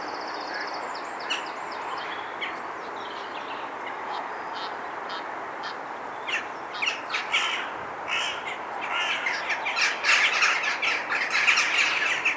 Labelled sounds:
Egyptian Goose (Alopochen aegyptiaca)